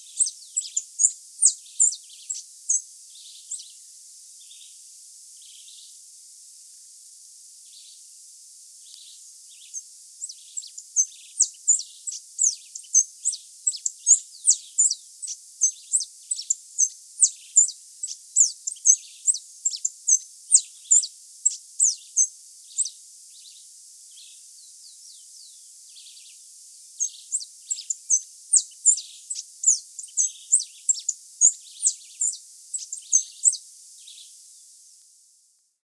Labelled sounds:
Buff-throated Warbling Finch (Microspingus lateralis)
- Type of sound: song